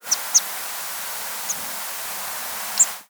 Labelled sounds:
Plumbeous Sierra Finch (Geospizopsis unicolor)
- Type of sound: call
- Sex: female, male
- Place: Vega Los Azules, Los Andes, Región de Valparaíso, Chile
- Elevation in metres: 2300
- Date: 2017-07-01 12:00